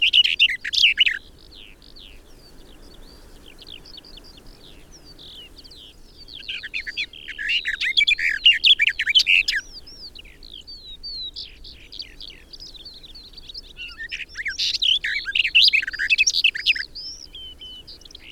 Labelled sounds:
Garden Warbler (Sylvia borin)
- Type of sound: song